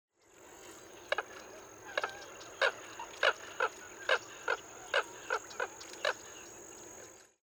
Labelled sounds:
American Coot (Fulica americana)
- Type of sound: call
- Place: Viera Wetlands, Florida, United States
- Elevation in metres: 10
- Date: 2013-12-01 09:22
- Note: not seen calling among about twenty coots feeding in marsh